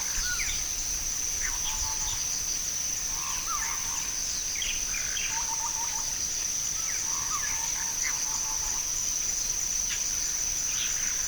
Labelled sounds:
Taiwan Scimitar Babbler (Pomatorhinus musicus)
- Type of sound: song